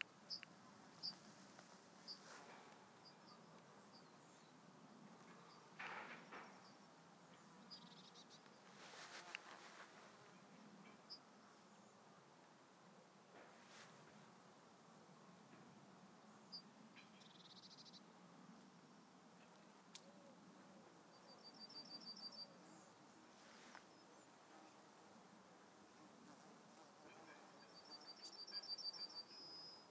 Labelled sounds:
Yellowhammer (Emberiza citrinella)